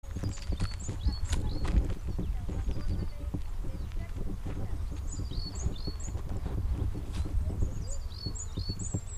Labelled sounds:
Great Tit (Parus major)
- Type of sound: call
- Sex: male
- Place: lora del río, sevilla, andalucía, Spain
- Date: 2014-03-15
- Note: Antagonistic call for a blue tit. Mediterranean mixed forest with Pinus Pinea, Olea Europaea and Quercus Spp, with much bush of Mirtus Comunis, Cistus Spp and another species. Llamada agresiva por un herrerillo común. Bosque mediterráneo de pinos, olivos y encinas con abundante matorral de mirto, jara y otras especies